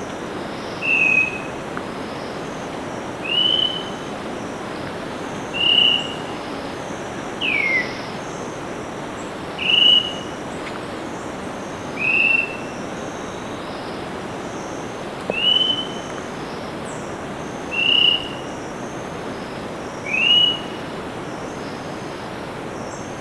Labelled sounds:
Great Shortwing (Heinrichia calligyna)
- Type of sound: song